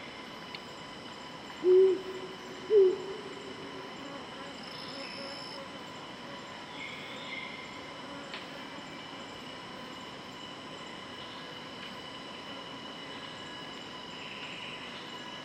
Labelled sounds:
Ivory-billed Coucal (Centropus menbeki)
- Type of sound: song